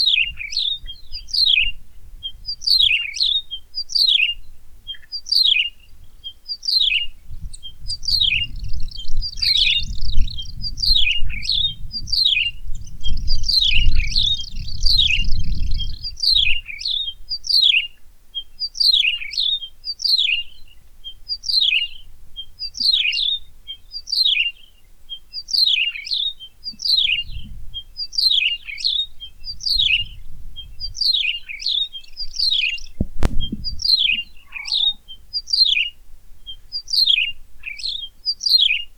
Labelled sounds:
Chirruping Wedgebill (Psophodes cristatus)
- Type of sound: song
- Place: Murnpeowie, South Australia, Australia
- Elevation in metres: 20
- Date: 2017-05-16 06:30